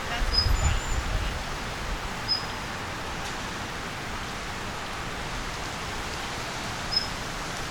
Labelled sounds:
Daurian Redstart (Phoenicurus auroreus)
- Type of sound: call
- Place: National Taiwan University (near Daan District), Taipei City, Taiwan
- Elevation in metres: 20
- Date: 2013-11-14 12:30